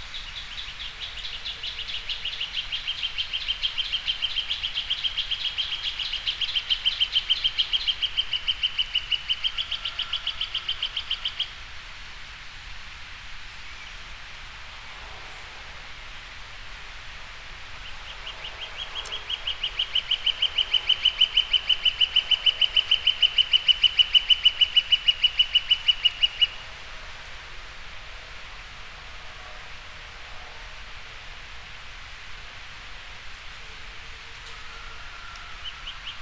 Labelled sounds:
Planalto Woodcreeper (Dendrocolaptes platyrostris)